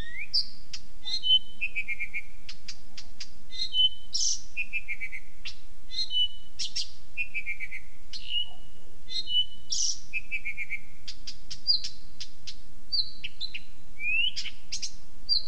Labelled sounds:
Blyth's Reed Warbler (Acrocephalus dumetorum)
- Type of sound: song